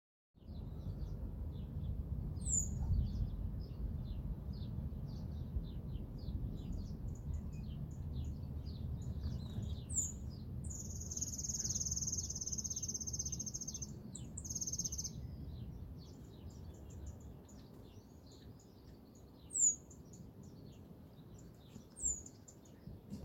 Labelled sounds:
Cirl Bunting (Emberiza cirlus)
- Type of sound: alarm call, call
- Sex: male
- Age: adult
- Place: San Giovanni in Fiore, Provincia di Cosenza, Calabria, Italy
- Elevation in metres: 1000
- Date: 2020-05-14 15:11